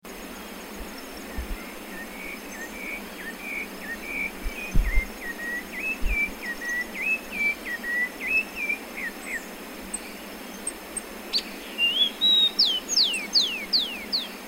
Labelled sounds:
Rufous-bellied Thrush (Turdus rufiventris)
- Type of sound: song
- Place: Monte Alegre, Telêmaco Borba, Paraná, Brazil
- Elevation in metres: 850
- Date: 2011-10-12 06:30